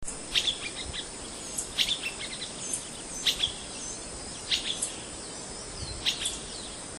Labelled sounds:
Streaked Flycatcher (Myiodynastes maculatus)
- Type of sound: call
- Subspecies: solitarius
- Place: Near Salto do Pirai, Santa Catarina, Brazil
- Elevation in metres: 30
- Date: 2006-12-17 11:29